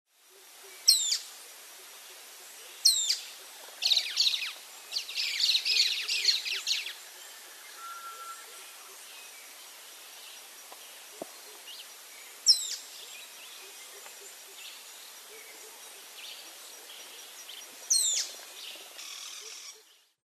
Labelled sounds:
Social Flycatcher (Myiozetetes similis)
- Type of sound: song
- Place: El Rama/Montibelli, Nicaragua
- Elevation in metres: 0
- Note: song, agitated calls. scores for latter